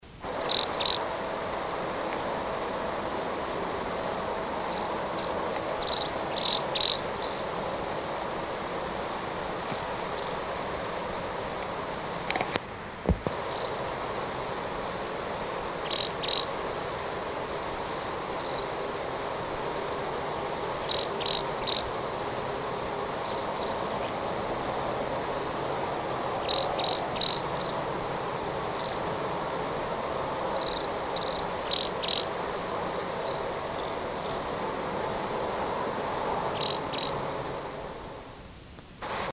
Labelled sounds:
Streak-throated Canastero (Asthenes humilis)
- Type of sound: call
- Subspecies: robusta
- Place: Puno: Abra La Raya, Peru
- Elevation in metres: 4000
- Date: 1983-12-17
- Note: bunch grass